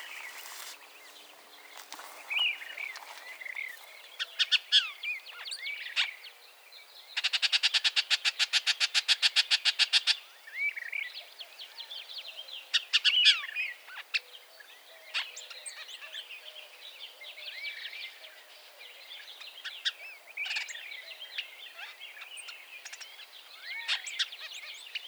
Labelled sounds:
Bullock's Oriole (Icterus bullockii)